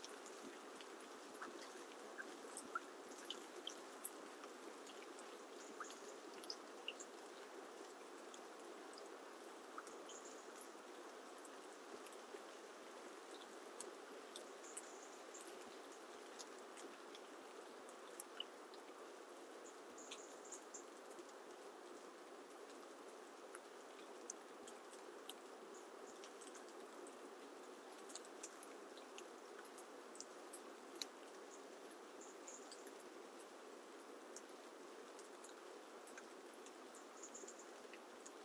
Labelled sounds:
European Robin (Erithacus rubecula)
- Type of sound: call